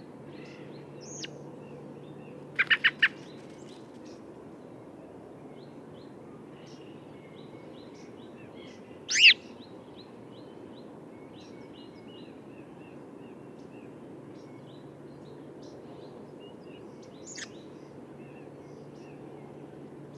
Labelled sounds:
American Robin (Turdus migratorius)
- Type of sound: call